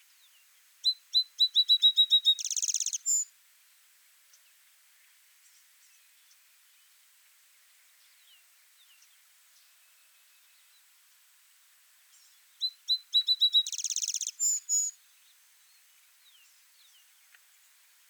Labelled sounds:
Song Sparrow (Melospiza melodia)
- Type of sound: song